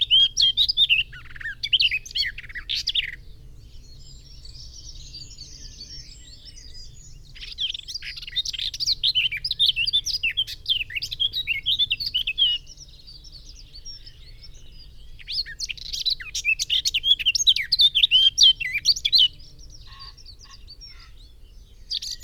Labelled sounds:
Garden Warbler (Sylvia borin)
- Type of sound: song